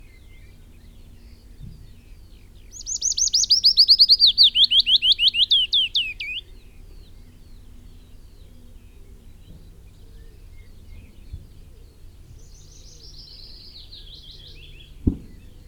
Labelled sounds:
Willow Warbler (Phylloscopus trochilus)
- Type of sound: song
- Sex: male
- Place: Ryedale District (near Helperthorpe), North Yorkshire, England, United Kingdom
- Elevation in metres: 80
- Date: 2012-06-05 08:27